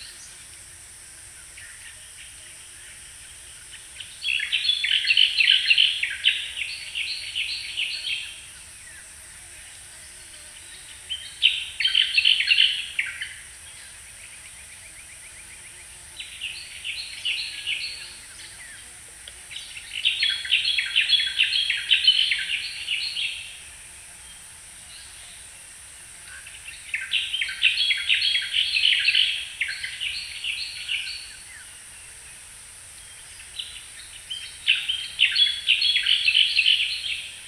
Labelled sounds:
Bronzed Drongo (Dicrurus aeneus)
- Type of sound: song